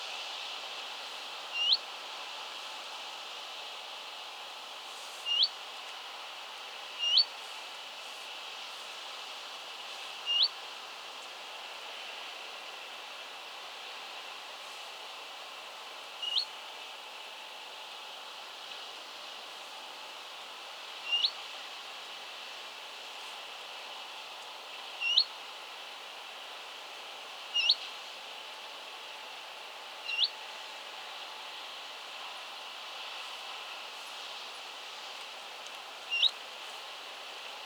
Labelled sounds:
Willow Warbler (Phylloscopus trochilus)
- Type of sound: call
- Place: Vic-la-Gardiole, Hérault, Occitanie, France
- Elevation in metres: 0
- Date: 2018-04-02 07:00